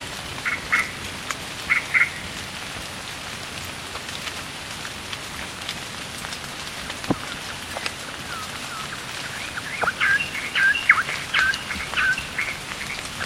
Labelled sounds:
Greater Racket-tailed Drongo (Dicrurus paradiseus)
- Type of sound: call
- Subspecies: platurus
- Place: Central Catchment Nature Reserve, Singapore
- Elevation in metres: 60
- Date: 2013-08-12 09:00